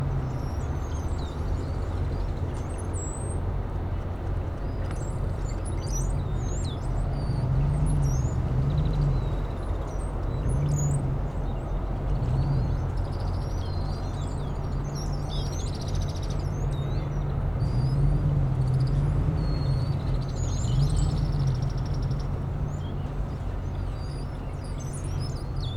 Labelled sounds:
Brown-headed Cowbird (Molothrus ater)
- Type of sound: call, song
- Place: Woodland, Yolo County, California, United States
- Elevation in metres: 20
- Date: 2015-11-28 20:27